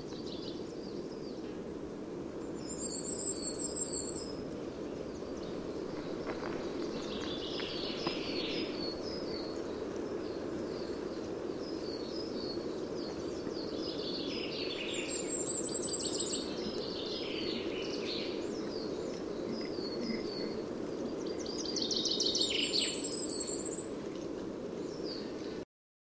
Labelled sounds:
Common Firecrest (Regulus ignicapilla)
- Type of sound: call